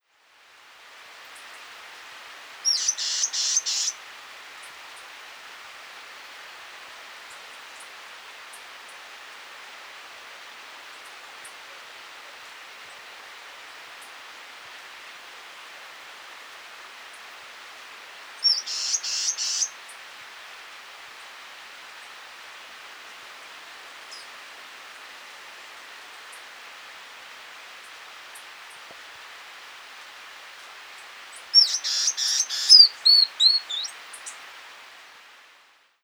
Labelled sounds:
Rufous-tailed Antbird (Drymophila genei)
- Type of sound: song
- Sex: male
- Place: Camanducaia, Minas Gerais, Brazil
- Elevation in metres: 1600
- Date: 2015-03-20 08:50